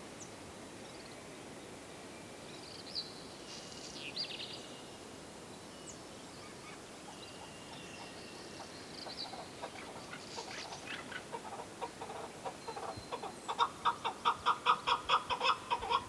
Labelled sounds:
Chukar Partridge (Alectoris chukar)
- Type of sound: song